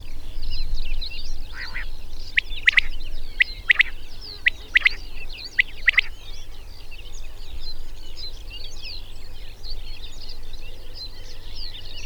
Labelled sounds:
Common Quail (Coturnix coturnix)
- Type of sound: song
- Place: Montmartin-en-Graignes, Manche, Normandie, France
- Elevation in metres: 0
- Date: 2019-05-05 06:00